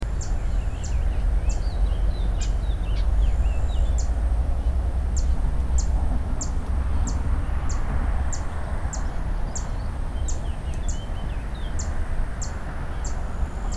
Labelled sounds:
Zitting Cisticola (Cisticola juncidis)
- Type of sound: song
- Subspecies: juncidis
- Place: Montenero di bisaccia (near Marina di Montenero), Provincia di Campobasso, Molise, Italy
- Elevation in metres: 0
- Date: 2018-08-18 09:25
- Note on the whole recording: As background species note Eurasian Blackcap in Leiern song and Eurasian Reed Warbler begging calls